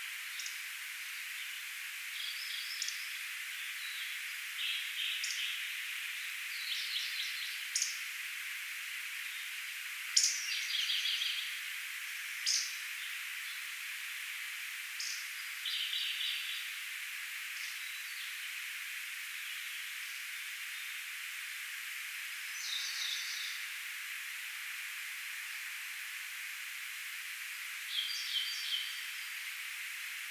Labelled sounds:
Siberian Blue Robin (Larvivora cyane)
- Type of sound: song